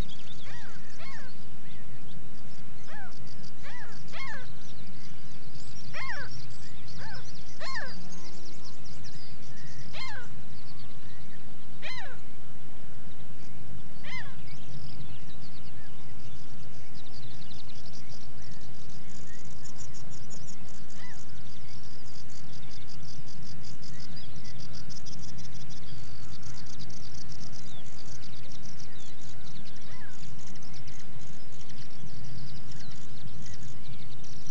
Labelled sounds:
Mediterranean Gull (Ichthyaetus melanocephalus)
- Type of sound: flight call